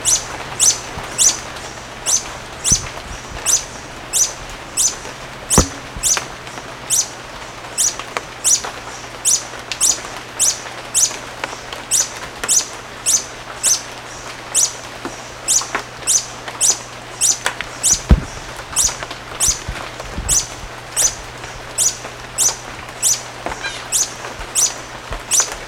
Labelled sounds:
Long-billed Hermit (Phaethornis longirostris)